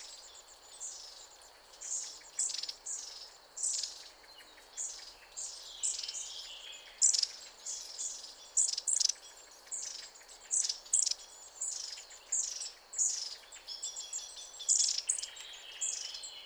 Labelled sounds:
Long-tailed Tit (Aegithalos caudatus)
- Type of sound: call